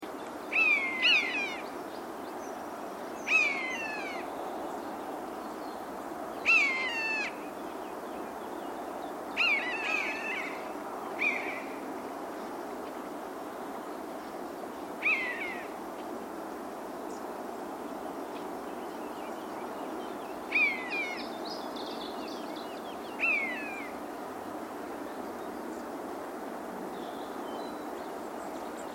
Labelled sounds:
Common Buzzard (Buteo buteo)
- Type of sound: call
- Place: Veiga da Cruz, Brañas de Laíño, Dodro, A Coruña, Galicia, Spain
- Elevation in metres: 0
- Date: 2021-06-30 08:30
- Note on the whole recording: A pair of buzzards mewing from a top of a pine. HPF 500 MHz